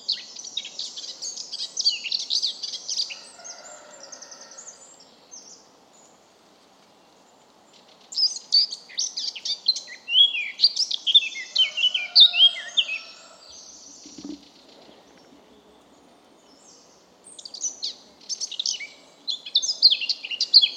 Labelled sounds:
Eurasian Blackcap (Sylvia atricapilla)
- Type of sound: song